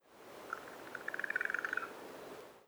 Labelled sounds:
Hooded Crow (Corvus cornix)
- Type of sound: call, subsong
- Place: Tartu, Tartu City, Tartu maakond, Estonia
- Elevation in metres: 70
- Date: 2021-03-06 10:00